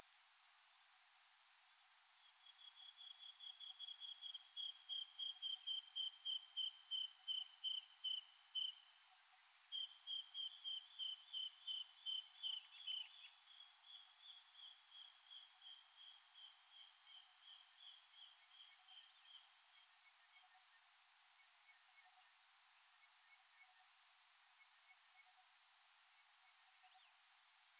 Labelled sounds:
White-browed Treecreeper (Climacteris affinis)
- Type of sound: song
- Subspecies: superciliosus
- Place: Hale, Macdonnell Shire, Northern Territory, Australia
- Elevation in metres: 500
- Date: 2019-10-07 07:00
- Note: Male begins piping then female joins in. File filtered to remove sub-2khz wind noise. No other changes made